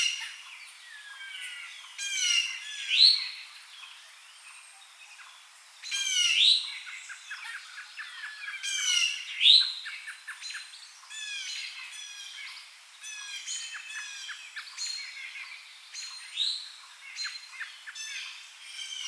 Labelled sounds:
Blue Jay (Cyanocitta cristata)
- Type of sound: call